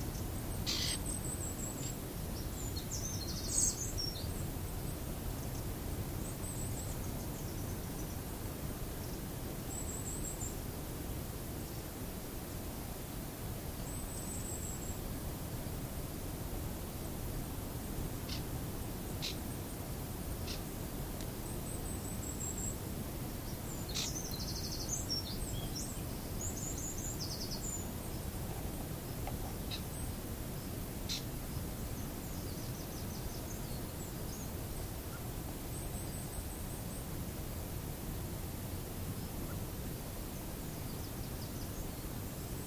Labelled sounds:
Eurasian Reed Warbler (Acrocephalus scirpaceus)
- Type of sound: call